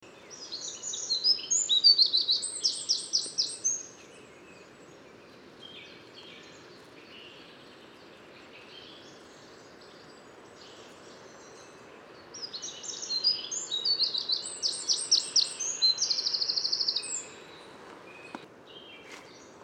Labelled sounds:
Eurasian Wren (Troglodytes troglodytes)
- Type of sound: song
- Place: Marcilly-sur-Tille, Côte-d'Or, Bourgogne-Franche-Comté, France
- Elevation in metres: 280
- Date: 2019-03-17 10:00